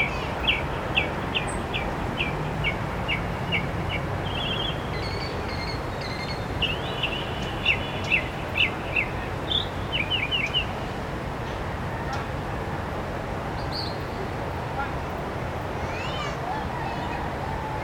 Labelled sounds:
Northern Mockingbird (Mimus polyglottos)
- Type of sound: song